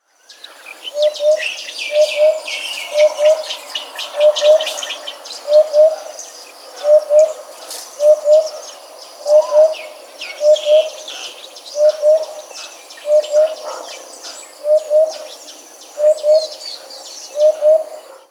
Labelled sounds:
Eurasian Hoopoe (Upupa epops)
- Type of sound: song
- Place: Tambon Huai Mae Priang, Amphoe Kaeng Krachan, Chang Wat Phetchaburi, Thailand
- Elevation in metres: 220
- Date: 2016-04-13 08:30